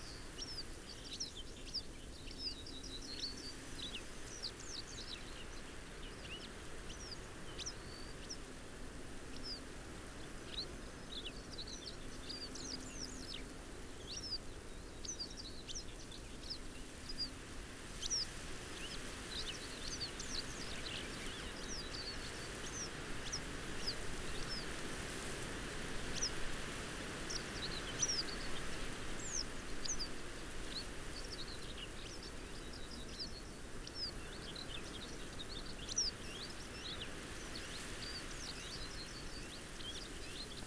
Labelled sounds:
Western Yellow Wagtail (Motacilla flava)